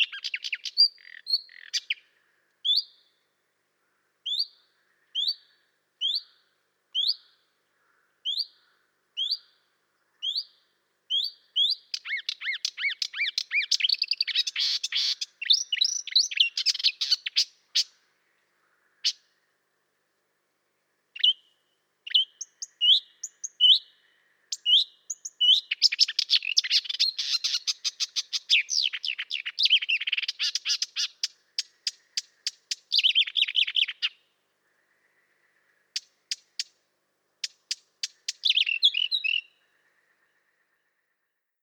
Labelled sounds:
Marsh Warbler (Acrocephalus palustris)
- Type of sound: song